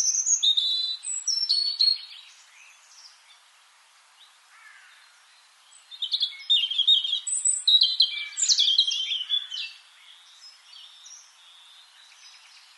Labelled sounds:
European Robin (Erithacus rubecula)
- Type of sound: song